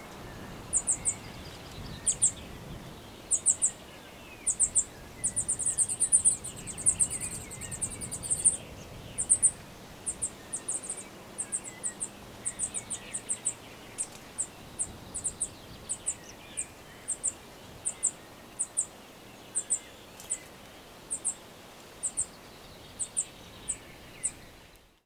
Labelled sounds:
Goldcrest (Regulus regulus)